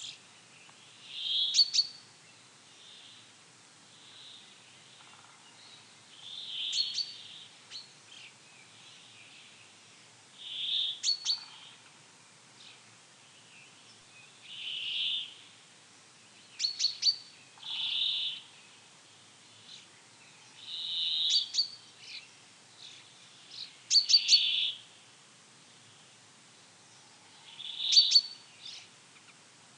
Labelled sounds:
Brambling (Fringilla montifringilla)
- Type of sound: song